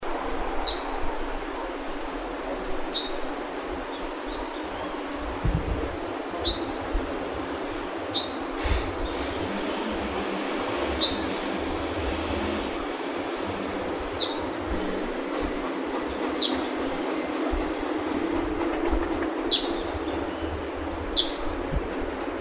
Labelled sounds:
Chalk-browed Mockingbird (Mimus saturninus)
- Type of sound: call
- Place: Interlagos, São Paulo, Brazil
- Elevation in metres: 800
- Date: 2010-10-20 14:00